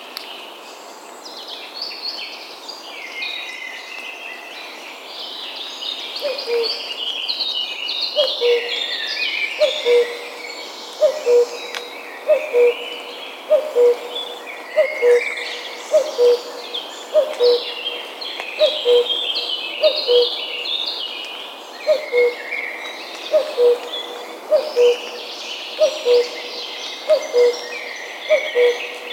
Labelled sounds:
Common Cuckoo (Cuculus canorus)
- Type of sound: song